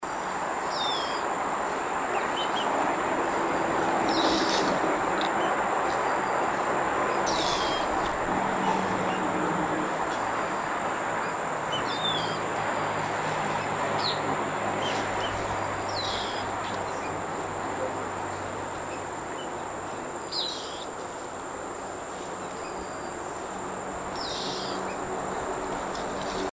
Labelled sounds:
Dot-winged Antwren (Microrhopias quixensis)
- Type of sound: call
- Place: Carara National Park, Puntarenas Province, Costa Rica
- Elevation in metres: 20
- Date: 2014-01-19 09:30